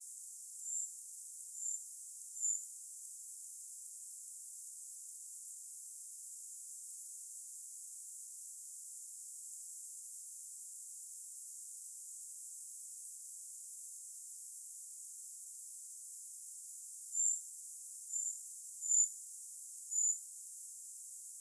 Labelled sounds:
Eurasian Treecreeper (Certhia familiaris)
- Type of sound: call
- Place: Siebentischwald, Augsburg, Bavarian Swabia, Bavaria, Germany
- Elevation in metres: 500
- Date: 2015-01-06 10:30